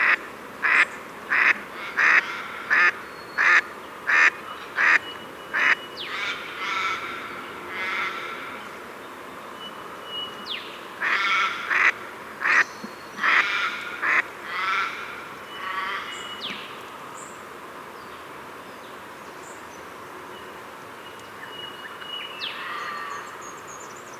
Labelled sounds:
Pacific Black Duck (Anas superciliosa)
- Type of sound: call